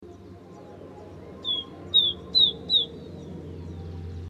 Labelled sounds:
Southern Beardless Tyrannulet (Camptostoma obsoletum)
- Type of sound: song
- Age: adult
- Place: Quito, Calderón, Pichincha, Ecuador
- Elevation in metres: 2500
- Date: 2020-04-10 08:30